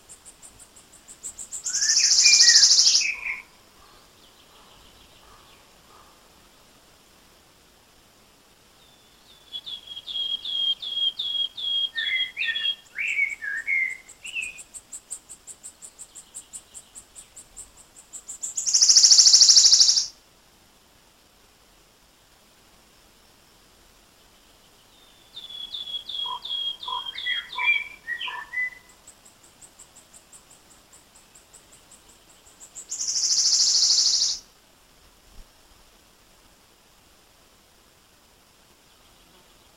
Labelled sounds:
Wood Warbler (Phylloscopus sibilatrix)